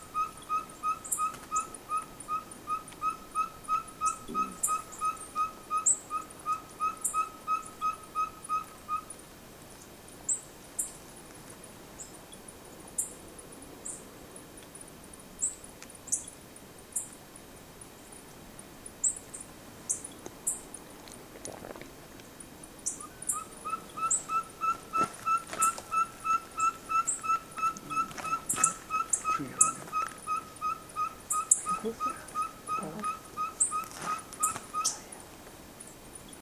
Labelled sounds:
Andean Pygmy Owl (Glaucidium jardinii)
- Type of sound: song